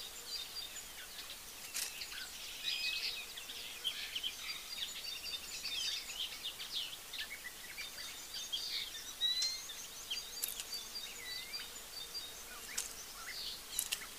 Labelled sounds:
Common Linnet (Linaria cannabina)